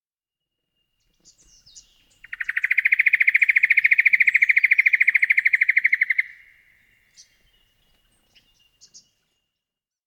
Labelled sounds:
Lewin's Honeyeater (Meliphaga lewinii)
- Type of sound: song
- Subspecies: lewinii
- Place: Blue Mountains National Park South, New South Wales, Australia
- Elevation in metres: 600
- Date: 2015-05-17 08:30